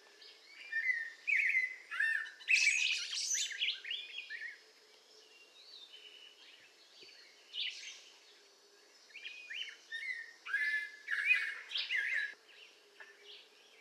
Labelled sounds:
Rufous-backed Thrush (Turdus rufopalliatus)
- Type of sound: song